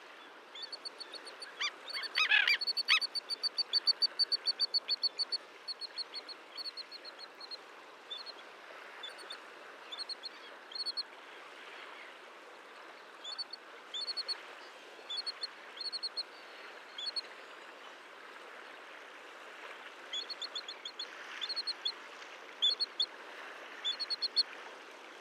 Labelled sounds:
Royal Tern (Thalasseus maximus)